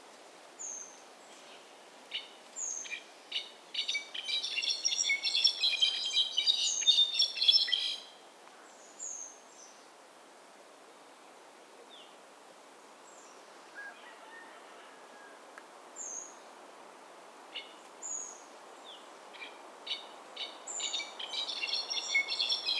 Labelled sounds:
Brown-backed Solitaire (Myadestes occidentalis)
- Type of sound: song
- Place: Mesa del Campanero, Sonora, Mexico
- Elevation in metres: 2100
- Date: 2015-08-14 08:20
- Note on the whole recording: High pass filter ran and amplified. Playback wasn't used but I had been whistling Pygmy Owl and the bird had responded to that. In an area of mixed Pine-oak with a lot of Arbutus sp with a Arctostaphylos sp. dominated understory